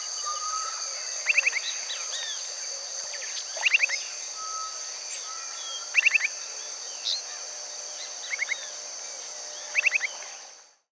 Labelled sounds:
Upland Sandpiper (Bartramia longicauda)
- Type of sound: flight call
- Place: Reserva Natural Palmarí, Rio Javarí, AM, Brazil
- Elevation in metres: 80
- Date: 2018-09-25 17:30